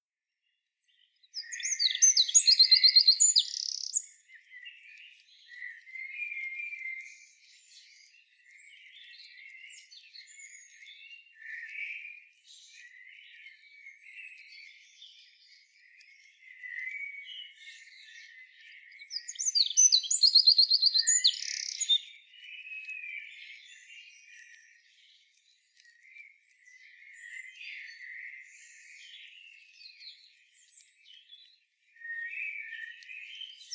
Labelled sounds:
Eurasian Wren (Troglodytes troglodytes)
- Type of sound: song
- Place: Essen-Werden, Ruhrgebiet, Nordrhein-Westfalen, Germany
- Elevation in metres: 100
- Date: 2017-03-19 06:00